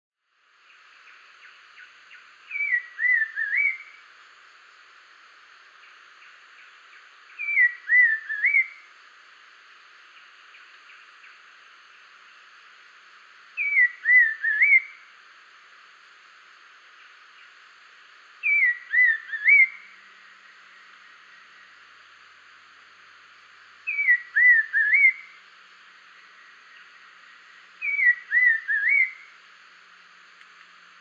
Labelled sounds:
Abbott's Babbler (Malacocincla abbotti)
- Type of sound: song
- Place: Kuala Terenggan area. Taman Negara, Pahang, Malaysia
- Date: 2014-06-03 08:00